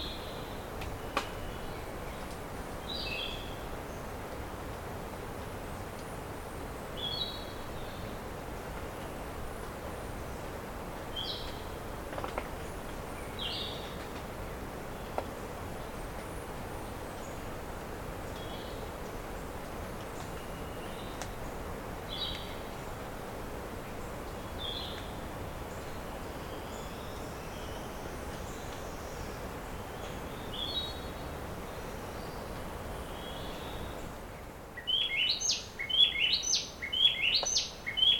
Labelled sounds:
Grey-breasted Wood Wren (Henicorhina leucophrys)